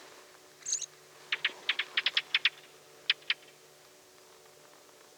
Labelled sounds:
Ring Ouzel (Turdus torquatus)
- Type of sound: aberrant, alarm call, call, flight call
- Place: Arrondissement de Carpentras (near Bédoin), Vaucluse, Provence-Alpes-Côte d'Azur, France
- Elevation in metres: 1800
- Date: 2021-11-20 09:00